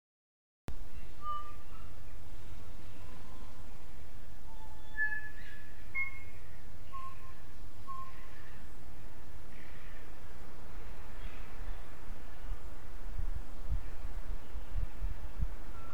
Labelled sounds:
North Island Kokako (Callaeas wilsoni)
- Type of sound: song
- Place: Waikanae, Kapiti Coast District, Wellington, New Zealand
- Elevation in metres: 200
- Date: 2015-12-05 11:00